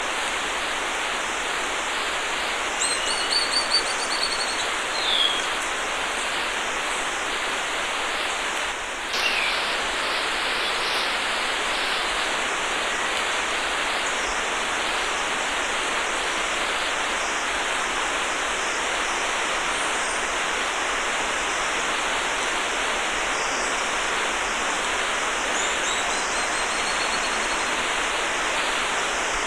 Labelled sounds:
Barred Becard (Pachyramphus versicolor)
- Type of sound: song
- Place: Manu Andean Slope, Cuzco 1000 -, Peru
- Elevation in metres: 3500
- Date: 1995-06-27 10:00